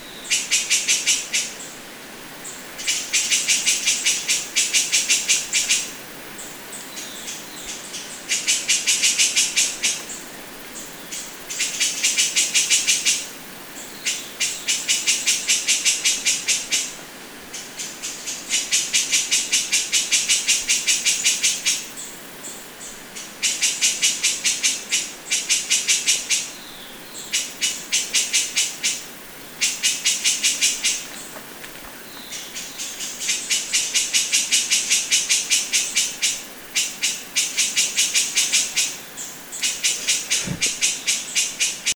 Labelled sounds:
Red-crowned Ant Tanager (Habia rubica)
- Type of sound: chamado